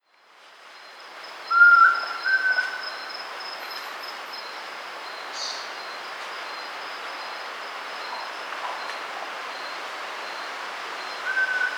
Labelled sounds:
Sulawesi Scops Owl (Otus manadensis)
- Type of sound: song
- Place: Gunung Ambang, Sulawesi, Indonesia
- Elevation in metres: 1300
- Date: 2023-07-27 18:56